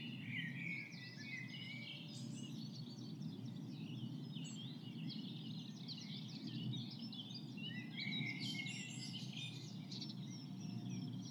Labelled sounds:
Common Blackbird (Turdus merula)
- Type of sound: song